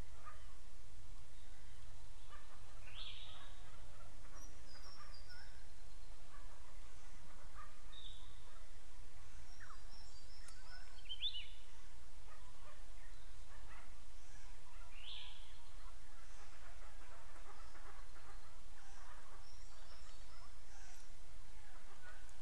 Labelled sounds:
Grey-crowned Babbler (Pomatostomus temporalis)
- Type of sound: song